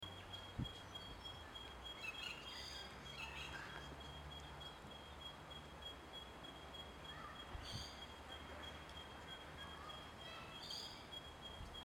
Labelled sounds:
Eastern Spinebill (Acanthorhynchus tenuirostris)
- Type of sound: call
- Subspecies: tenuirostris
- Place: Newhaven, Victoria, Australia
- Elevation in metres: 0
- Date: 2013-01-27 07:00
- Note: A bird singing from a wetland